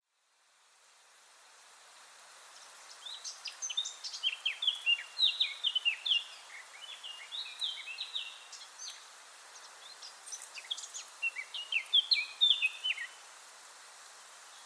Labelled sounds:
Eurasian Blackcap (Sylvia atricapilla)
- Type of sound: song
- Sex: male
- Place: Estuário do Âncora, Caminha, Viana do Castelo, Portugal
- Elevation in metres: 0
- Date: 2022-07-24 18:24